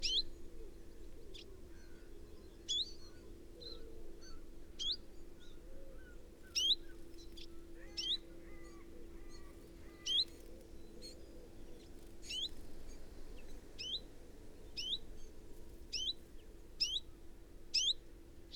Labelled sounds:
Common Chiffchaff (Phylloscopus collybita)
- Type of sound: call
- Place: Ryedale District (near Helperthorpe), North Yorkshire, England, United Kingdom
- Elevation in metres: 80
- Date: 2016-08-03 05:53